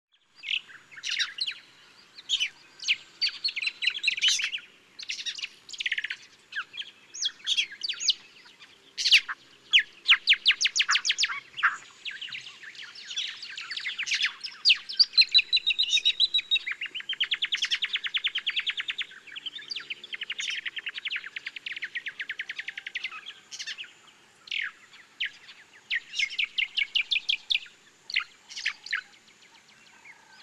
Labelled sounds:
Kalahari Scrub Robin (Cercotrichas paena)
- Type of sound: song
- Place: Bushberg Guestfarm, Namibia
- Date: 2016-11-13 5:45